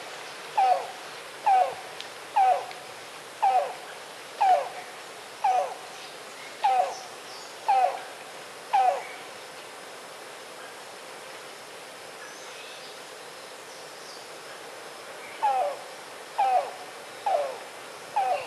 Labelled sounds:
Pearly-breasted Cuckoo (Coccyzus euleri)
- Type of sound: song